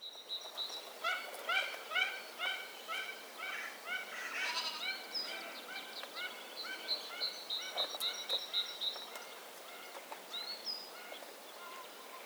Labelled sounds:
Mandarin Duck (Aix galericulata)
- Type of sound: alarm call, call, flight call
- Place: Underhill Farm, Peak National Park, Staffordshire, England, United Kingdom
- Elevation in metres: 340
- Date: 2018-04-20 06:00
- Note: Flew in from moorland and landed in ash tree. Scounting nest holes probably. Odd at this altitude